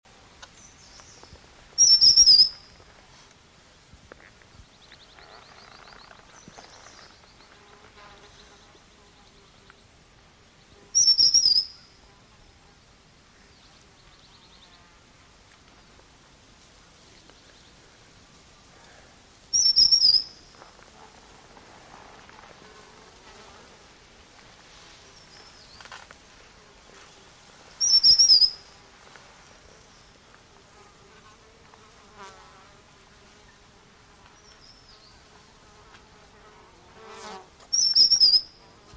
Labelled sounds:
Chestnut-headed Tesia (Cettia castaneocoronata)
- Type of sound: song
- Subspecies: castaneocoronata
- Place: Near Gairibas, Singalila National Park, India., India
- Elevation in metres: 3100
- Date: 2003-04-19 10:30